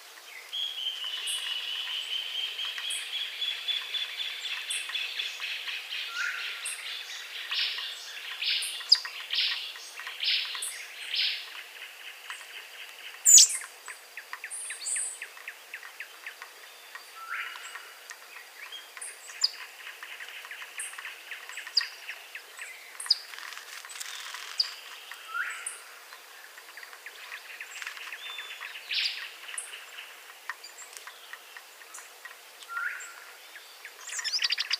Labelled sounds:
White-headed Brushfinch (Atlapetes albiceps)
- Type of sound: call